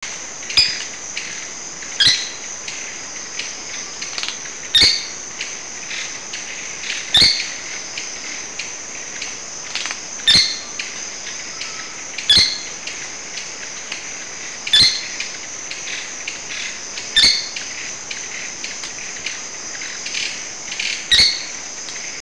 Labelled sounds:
White-bellied Tody-Tyrant (Hemitriccus griseipectus)
- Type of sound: song
- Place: Sudadero, N of Puerto Maldonado (Madre de Dios), Peru
- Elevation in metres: 250
- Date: 2008-07-20 11:00